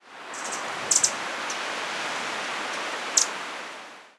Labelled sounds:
Violet Sabrewing (Campylopterus hemileucurus)
- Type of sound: call
- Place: Hornito, Gualaca, Provincia de Chiriquí, Panama
- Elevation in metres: 1200
- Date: 2020-03-17 16:30